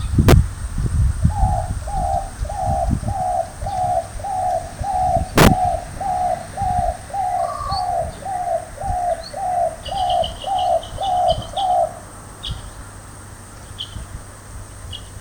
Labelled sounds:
Vinaceous Dove (Streptopelia vinacea)
- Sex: male, uncertain
- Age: adult
- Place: University Campus, Maiduguri, Borno, Nigeria
- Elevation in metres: 340
- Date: 2020-10-31 17:30
- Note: Vocalization made by an individual while nodding head repeatedly and rapidly approaching another with the other also walking rapidly towards the calling individual